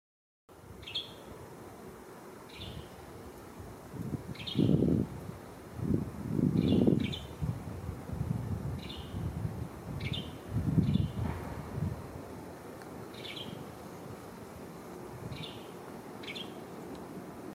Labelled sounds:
Western Tanager (Piranga ludoviciana)
- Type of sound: call
- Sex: male
- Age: adult
- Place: Vancouver Island (near Victoria), Capital, British Columbia, Canada
- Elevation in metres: 100
- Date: 2021-06-21 14:30